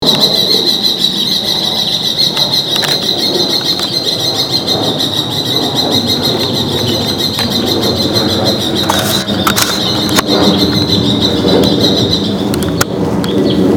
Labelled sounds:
Heart-spotted Woodpecker (Hemicircus canente)
- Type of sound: call, song
- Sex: female, male
- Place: Yeoor hills, Thane, Maharashtra, India
- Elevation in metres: 100
- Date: 2013-11-05 11:19